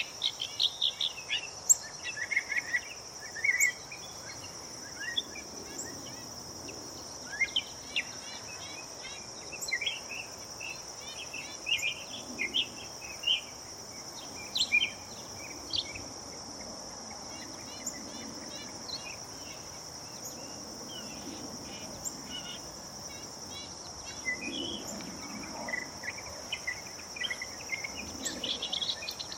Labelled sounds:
Northern Mockingbird (Mimus polyglottos)
- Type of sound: song